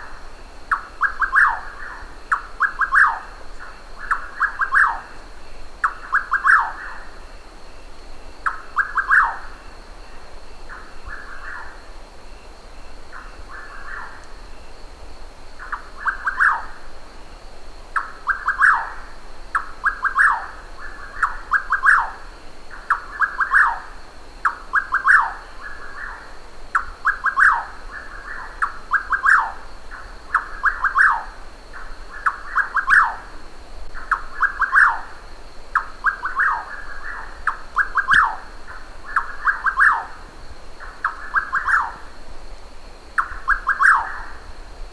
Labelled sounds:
Rufous Nightjar (Antrostomus rufus)
- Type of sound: song